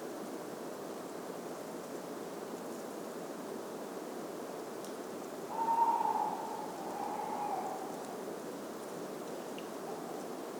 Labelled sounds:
Tawny Owl (Strix aluco)
- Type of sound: song